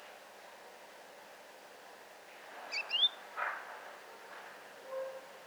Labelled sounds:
Woodlark (Lullula arborea)
- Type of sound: flight call, nocturnal flight call
- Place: Aljarafe (near Sanlúcar la Mayor), Sevilla, Andalucía, Spain
- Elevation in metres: 140
- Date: 2023-04-27 00:10